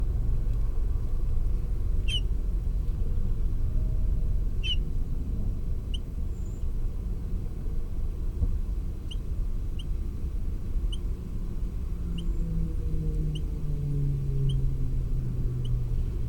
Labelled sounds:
Eurasian Bullfinch (Pyrrhula pyrrhula)
- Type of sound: call
- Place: Ryedale District (near Helperthorpe), North Yorkshire, England, United Kingdom
- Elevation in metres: 80
- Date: 2009-02-20
- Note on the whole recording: Bullfinch calls ... not filtered ... parabolic ... background noise and break